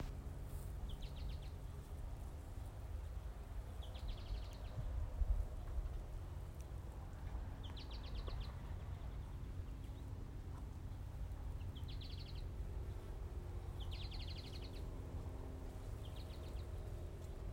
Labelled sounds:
American Goldfinch (Spinus tristis)
- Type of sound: flight call
- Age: adult
- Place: Isleton, Contra Costa County, California, United States
- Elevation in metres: 0
- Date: 2020-08-02 11:30
- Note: Birds we saw in the area include: LEGO, AMGO, WEKI, SPTO, PSFL, HOWR, BEWR, LBVI. HOOR, BUOR, YBCH are also often reported in the area at this time